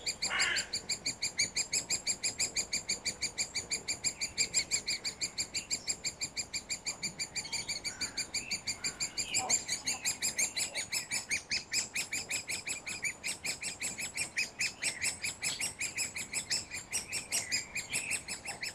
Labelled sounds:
Great Spotted Woodpecker (Dendrocopos major)